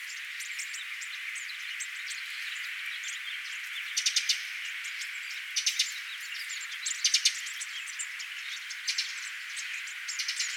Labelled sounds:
American Bushtit (Psaltriparus minimus)
- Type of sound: call